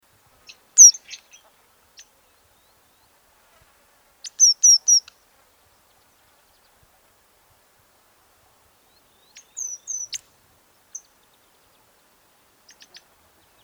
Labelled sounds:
Black-cheeked Waxbill (Brunhilda charmosyna)
- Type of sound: call
- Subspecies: charmosyna
- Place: Buduluk, Oromia, Ethiopia
- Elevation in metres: 1500
- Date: 2015-12-21